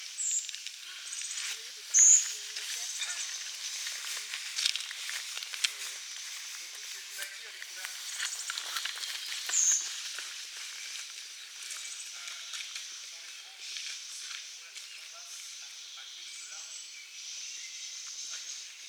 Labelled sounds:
Eyebrowed Thrush (Turdus obscurus)
- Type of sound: flight call
- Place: Road to Teplie Ozera, Irkutsk Oblast, Russian Federation
- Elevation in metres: 480
- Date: 2019-06-20 05:00